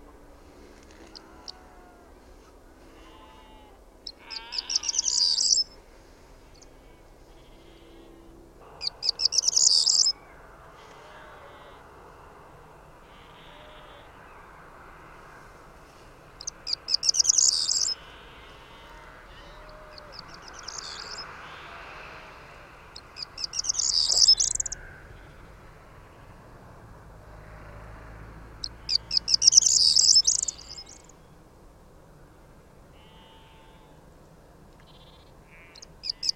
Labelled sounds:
Corn Bunting (Emberiza calandra)
- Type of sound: song